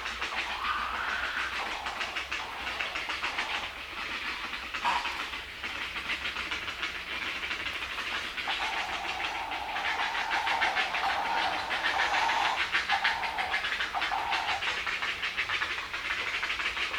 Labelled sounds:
Grey Heron (Ardea cinerea)